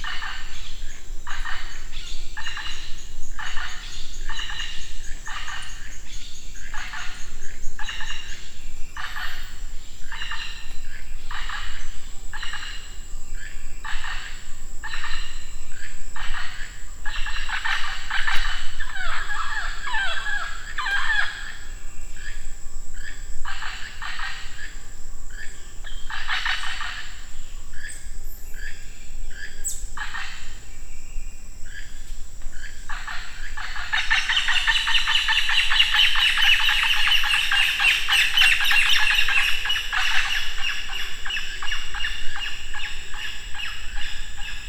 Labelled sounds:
Southern Mealy Amazon (Amazona farinosa)
- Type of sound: song